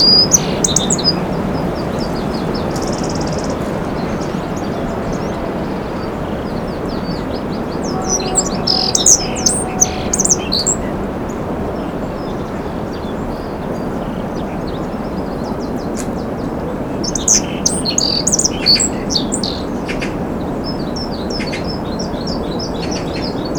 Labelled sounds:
Black-faced Bunting (Emberiza spodocephala)
- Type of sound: song